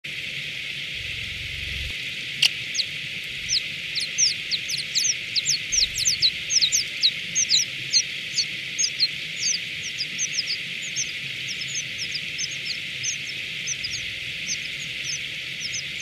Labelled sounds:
White-throated Dipper (Cinclus cinclus)
- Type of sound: begging call, call
- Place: Selva de Irati, Spain
- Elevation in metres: 800
- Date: 2017-04-28